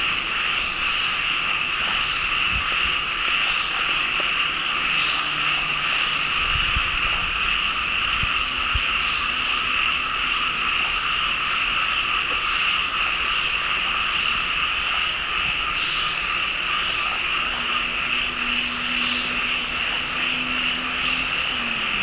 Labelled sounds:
Collared Scops Owl (Otus lettia)
- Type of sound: begging call, call
- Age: juvenile
- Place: Yongchang Elementary School, Taiwan
- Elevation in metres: 240
- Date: 2021-05-06 21:00